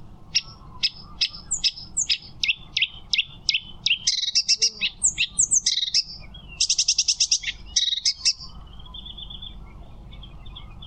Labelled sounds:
Marsh Warbler (Acrocephalus palustris)
- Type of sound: song